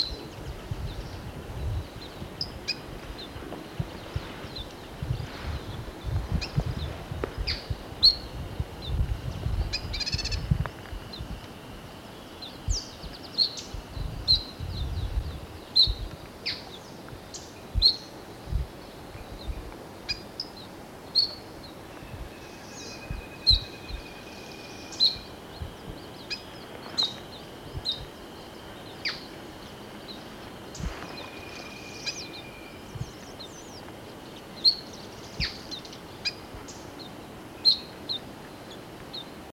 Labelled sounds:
Orange-banded Flycatcher (Nephelomyias lintoni)
- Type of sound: dawn song